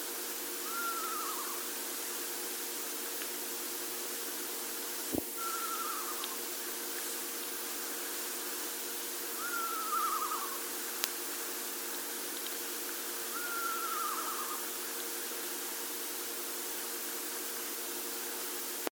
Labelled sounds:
Eastern Screech Owl (Megascops asio)
- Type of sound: song